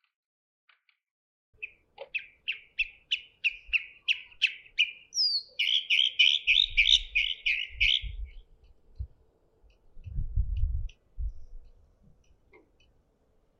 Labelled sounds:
Patagonian Mockingbird (Mimus patagonicus)